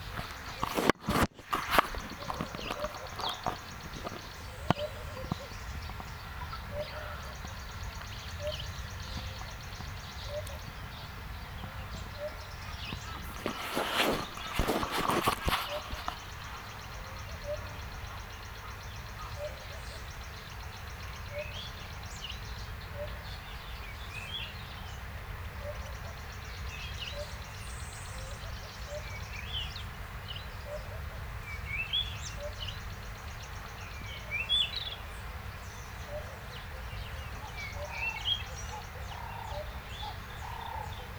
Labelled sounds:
African Hoopoe (Upupa africana)
- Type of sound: call